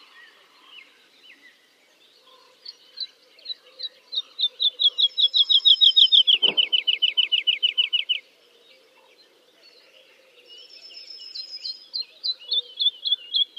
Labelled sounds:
Woodlark (Lullula arborea)
- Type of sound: song